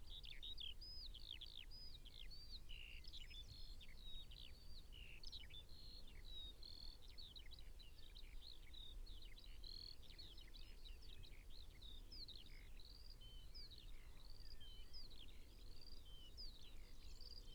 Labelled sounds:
Eurasian Skylark (Alauda arvensis)
- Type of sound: song